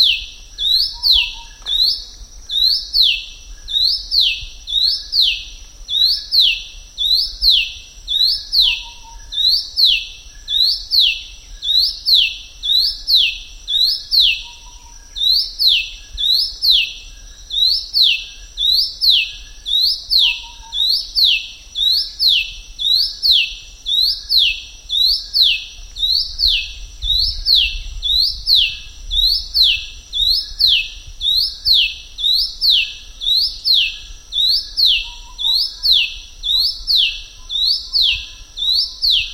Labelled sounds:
Buff-breasted Babbler (Pellorneum tickelli)
- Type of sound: song